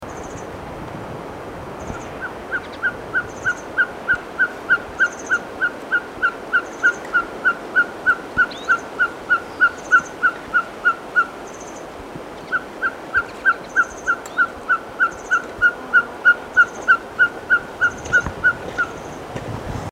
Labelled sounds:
Austral Pygmy Owl (Glaucidium nana)
- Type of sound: song
- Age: adult
- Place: El Chaltén, Lago Argentino Department, Santa Cruz, Argentina
- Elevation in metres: 420
- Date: 2020-01-07 17:00